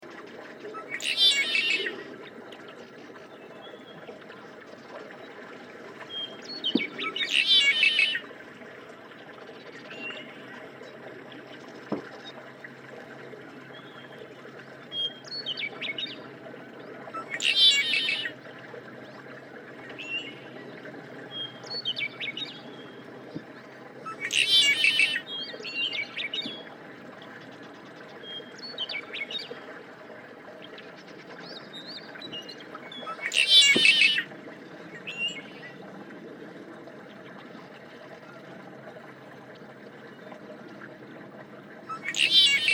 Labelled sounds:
Tricolored Blackbird (Agelaius tricolor)
- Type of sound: song
- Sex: male
- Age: adult
- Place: Colusa NWR, Colusa County, California, United States
- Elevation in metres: 10
- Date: 2023-02-10 12:59